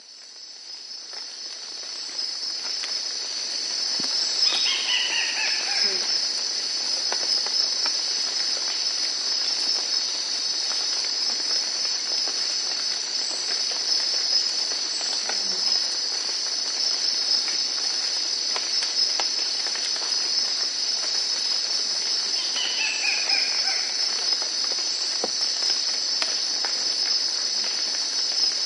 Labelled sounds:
Spot-tailed Sparrowhawk (Accipiter trinotatus)
- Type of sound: call
- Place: Kulisusu Utara, Kabupaten Buton Utara, Sulawesi Tenggara, Indonesia
- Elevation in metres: 400